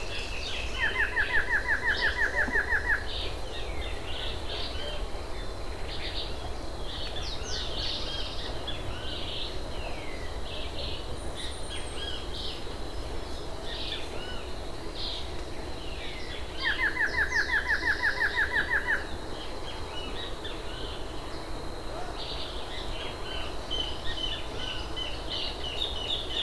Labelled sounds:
Variable Antshrike (Thamnophilus caerulescens)
- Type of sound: song